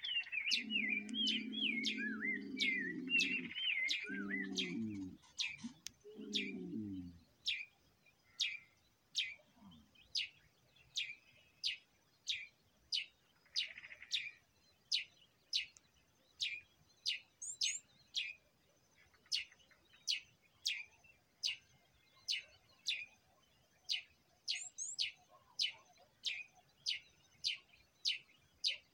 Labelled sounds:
Northern Grey-headed Sparrow (Passer griseus)